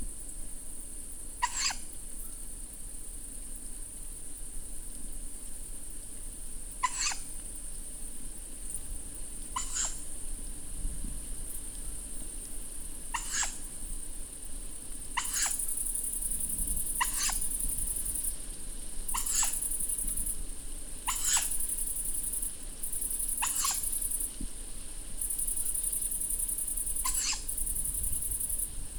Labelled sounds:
Tawny Owl (Strix aluco)
- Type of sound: call